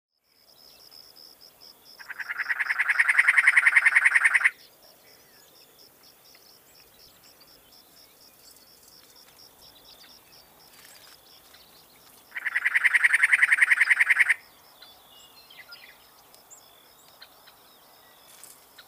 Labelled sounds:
Cactus Wren (Campylorhynchus brunneicapillus)
- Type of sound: song
- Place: Proctor Valley Rd, San Diego County, California, United States
- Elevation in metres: 170
- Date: 2020-03-04 08:57